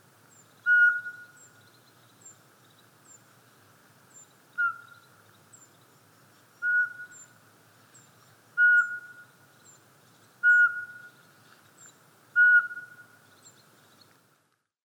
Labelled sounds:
Eurasian Pygmy Owl (Glaucidium passerinum)
- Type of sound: song